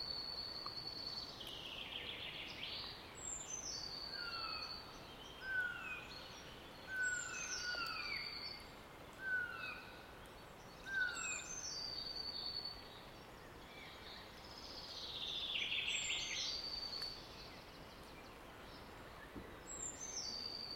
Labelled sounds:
Eurasian Jay (Garrulus glandarius)
- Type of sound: call